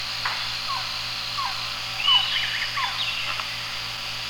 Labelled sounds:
Mountain Trogon (Trogon mexicanus)
- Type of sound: song
- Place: Mexico Tamaulipas, Rancho del Cielo, Mexico
- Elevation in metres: 1280
- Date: 1983-06-08